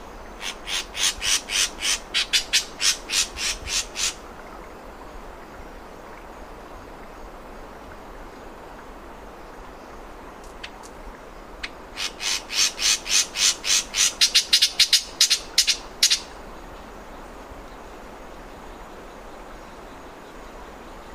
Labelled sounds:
Red-throated Ant Tanager (Habia fuscicauda)
- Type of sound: alarm call, call
- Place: La Virgen, Sarapiqui, Heredia, Costa Rica
- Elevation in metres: 190
- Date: 2017-01-27 09:00